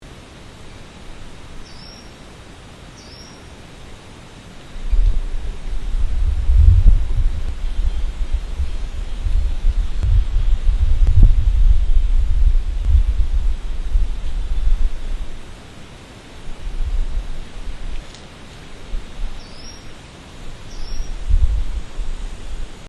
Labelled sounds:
Ochre-lored Flatbill (Tolmomyias flaviventris)
- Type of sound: song
- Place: El Pauji village, Venezuela
- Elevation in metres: 870
- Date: 2009-03-13 10:34
- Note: Recorded on Olympus WS33 Voice Recorder; in scattered trees in wooded garden near savanna, but not seen; evidence of range extension. This is a common bird in the garden and I need to get a better recording